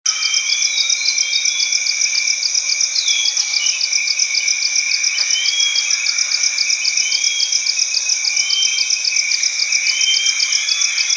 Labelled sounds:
Forest Robin (Stiphrornis erythrothorax)
- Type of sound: song
- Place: Rhoko Forest (Cercopan), Iko Esai, Cross River., Nigeria
- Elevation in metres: 150
- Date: 2015-04-03 06:40